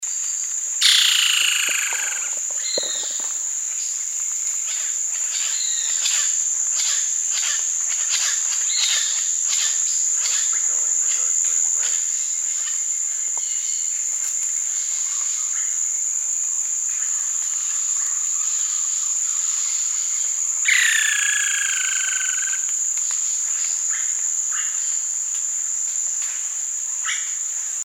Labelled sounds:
Zimmer's Woodcreeper (Dendroplex kienerii)
- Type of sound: song
- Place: Isla Islandia, Loreto, Peru
- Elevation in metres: 80
- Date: 2013-07-31 10:30
- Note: Response to playback from a bird between 4-12m up in Cecropia/Ficus/Mimosa woodland on old river island. As it climbed a Mimosa trunk, it flaked moss off the trunk as it searched for food, before reaching its highest point, and descending to a nearby trunk to forage again. Simultaneously recorded by Bret Whitney